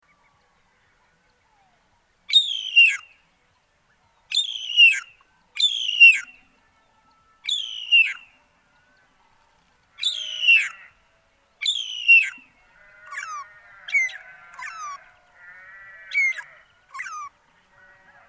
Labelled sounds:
Magpie Shrike (Urolestes melanoleucus)
- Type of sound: call
- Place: Road to Sioma-Ngwezi NP, Sioma, Western Province, Zambia
- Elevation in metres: 1000
- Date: 2022-10-19 07:00
- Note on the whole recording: small flock (5 birds) perched on top of bush